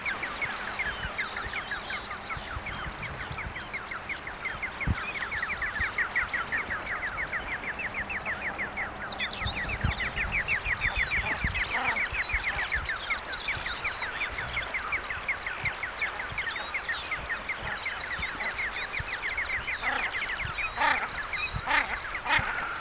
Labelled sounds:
Common Shelduck (Tadorna tadorna)
- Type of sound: call
- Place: Falsterbo, Nabben, Sweden
- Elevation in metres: 2
- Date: 2010-05-20 06:02